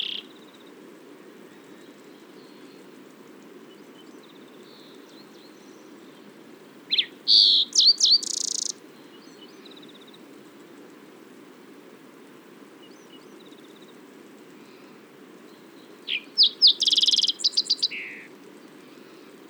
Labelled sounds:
Green-tailed Towhee (Pipilo chlorurus)
- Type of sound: song